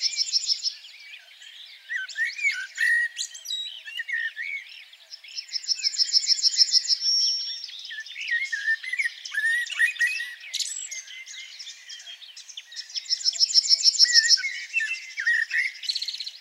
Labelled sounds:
Yellowhammer (Emberiza citrinella)
- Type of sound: song